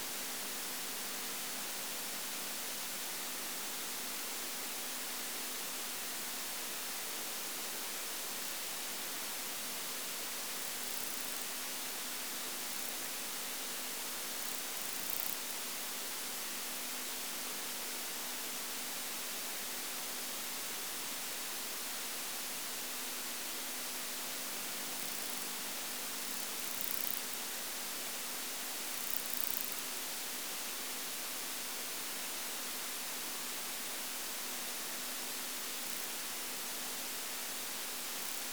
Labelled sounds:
Italian Ornate Bush-cricket (Metaplastes pulchripennis)
- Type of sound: calling song